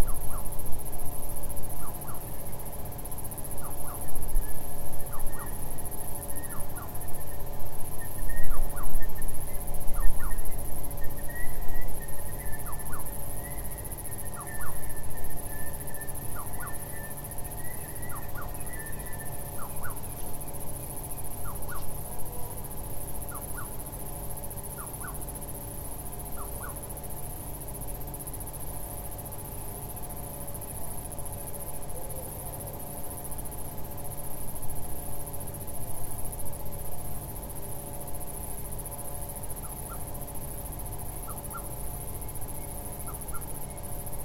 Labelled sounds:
Freckled Nightjar (Caprimulgus tristigma)
- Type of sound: call